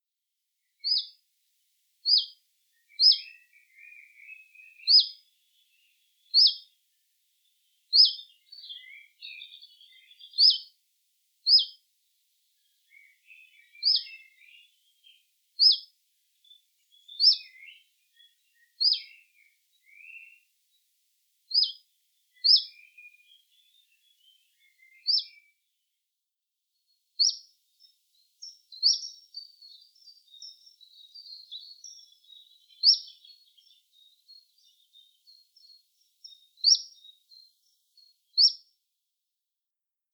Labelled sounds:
Common Chiffchaff (Phylloscopus collybita)
- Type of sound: call
- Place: Oefter Wald, Essen, Nordrhein-Westfalen, Germany
- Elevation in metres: 120
- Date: 2017-04-30 12:54